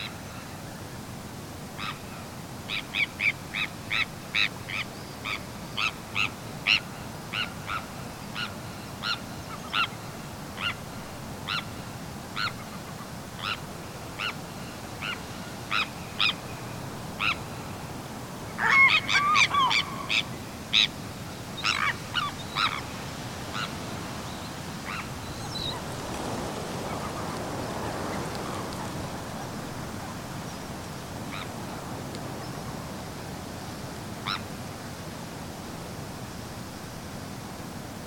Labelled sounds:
Sandwich Tern (Thalasseus sandvicensis)
- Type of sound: nocturnal flight call